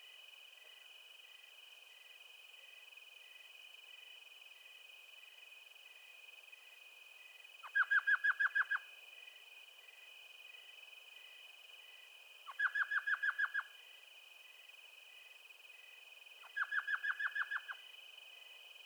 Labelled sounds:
Elf Owl (Micrathene whitneyi)
- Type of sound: song